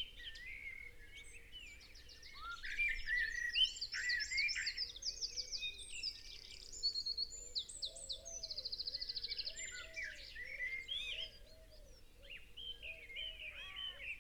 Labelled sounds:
Common Blackbird (Turdus merula)
- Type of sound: song